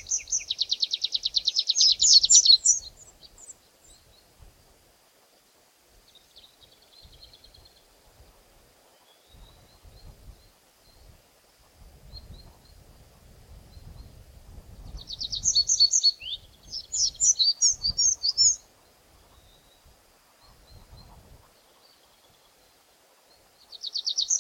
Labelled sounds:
Semicollared Flycatcher (Ficedula semitorquata)
- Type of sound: song